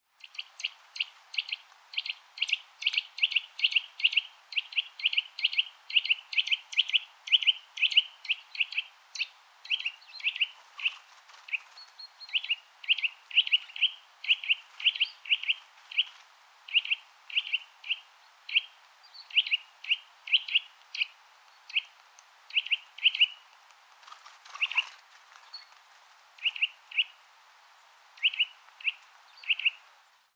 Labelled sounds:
Eurasian Nuthatch (Sitta europaea)
- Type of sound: call
- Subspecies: europaea
- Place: Järveküla, Tarvastu Parish, Viljandi County, Estonia
- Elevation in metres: 50
- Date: 2020-12-31 13:00
- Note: Dyut-calls. HPF NR